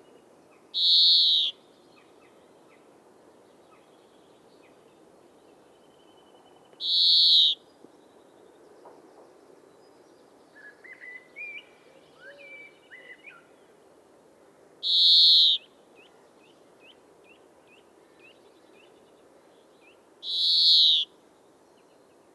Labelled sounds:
European Greenfinch (Chloris chloris)
- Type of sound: song